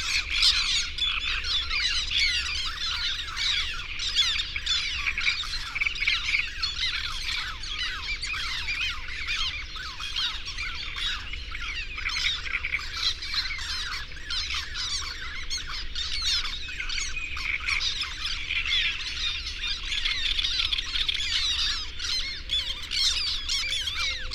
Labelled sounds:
Black Tern (Chlidonias niger)